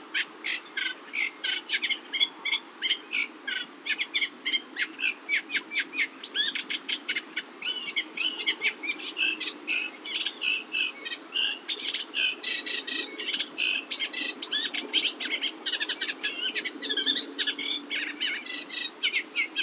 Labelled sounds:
Eurasian Reed Warbler (Acrocephalus scirpaceus)
- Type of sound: song